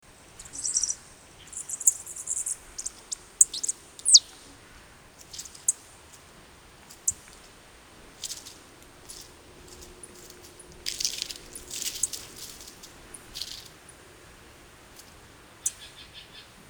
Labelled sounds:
Olive Sparrow (Arremonops rufivirgatus)
- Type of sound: call
- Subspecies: rufivirgatus
- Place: Sabal Palm Sanctuary, Cameron Co., Texas, United States
- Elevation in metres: 10
- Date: 2013-04-18 08:30
- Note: natural vocalization; various calls from a pair of birds moving low through the brush. The quieter, twittery calls are from what I think was a female bird, while the louder single note calls were from what I think was the male